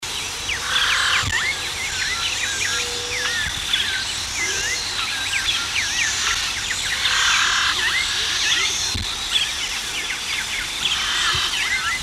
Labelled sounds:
Oriole Blackbird (Gymnomystax mexicanus)
- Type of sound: call
- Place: Finca La Pradera, Parroquia Remolinos, Municipio Puerto Lopez, Meta, Colombia
- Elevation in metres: 400
- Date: 2000-04-17